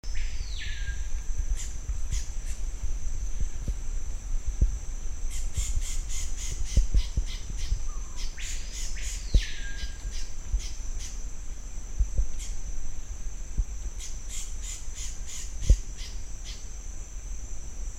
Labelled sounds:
McConnell's Flycatcher (Mionectes macconnelli)
- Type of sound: call
- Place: Manaus, Amazonas, Brazil
- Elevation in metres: 100
- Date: 2011-01-30 10:30